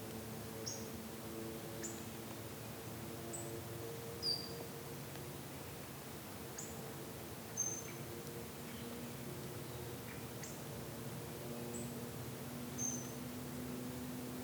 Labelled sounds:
Hawfinch (Coccothraustes coccothraustes)